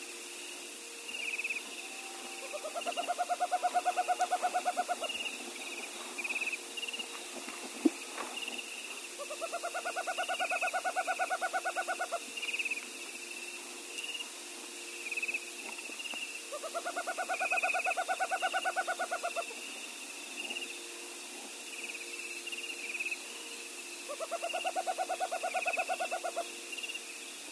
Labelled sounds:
Koepcke's Screech Owl (Megascops koepckeae)
- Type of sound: song